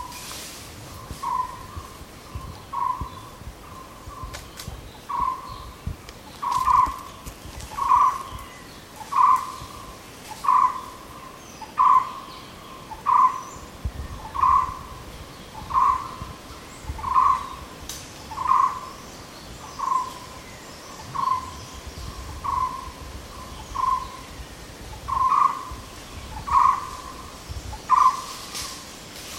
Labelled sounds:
White-cheeked Barbet (Psilopogon viridis)
- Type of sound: song